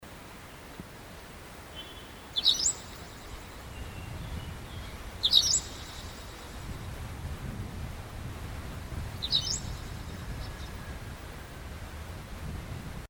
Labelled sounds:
Iago Sparrow (Passer iagoensis)
- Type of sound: call
- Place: Santiago, Cape Verde
- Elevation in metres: 320
- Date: 2016-04-28 15:30